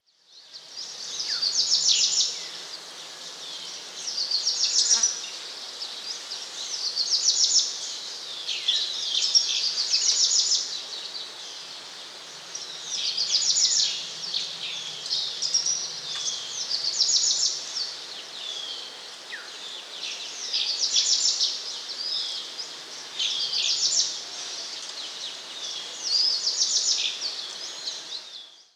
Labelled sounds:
Grey-breasted Prinia (Prinia hodgsonii)
- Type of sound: call
- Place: Bardia National Park, Bheri, Mid-Western Region, Nepal
- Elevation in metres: 180
- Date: 2013-03-14 09:30